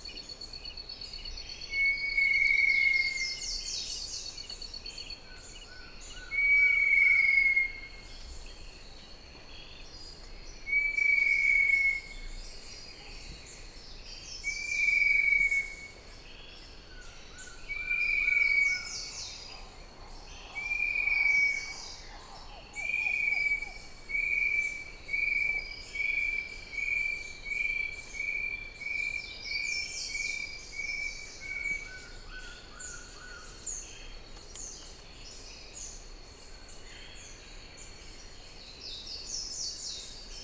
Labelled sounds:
Little Tinamou (Crypturellus soui)
- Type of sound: song